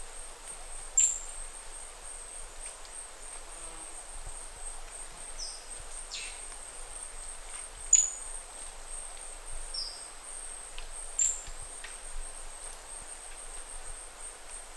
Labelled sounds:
Red-headed Manakin (Ceratopipra rubrocapilla)
- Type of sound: chamado/canto/lek